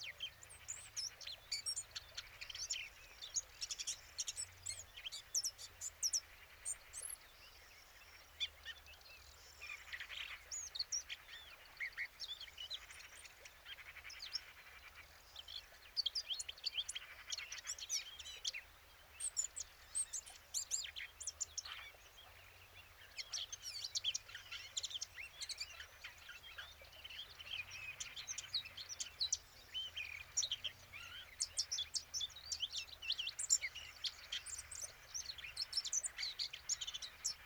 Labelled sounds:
Eurasian Blackcap (Sylvia atricapilla)
- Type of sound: song